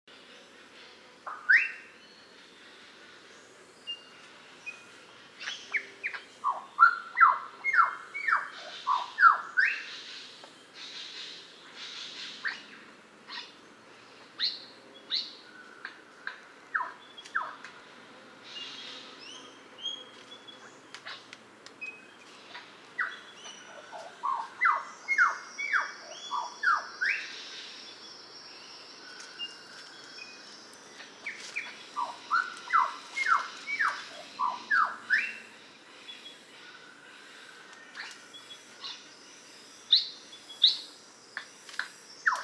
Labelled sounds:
Albert's Lyrebird (Menura alberti)
- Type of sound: song
- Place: Witches Falls, Tamborine NP Qld, Australia
- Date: 2011-12-30 07:59